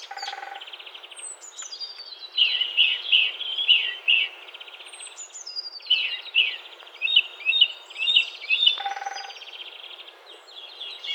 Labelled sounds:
Song Thrush (Turdus philomelos)
- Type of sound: song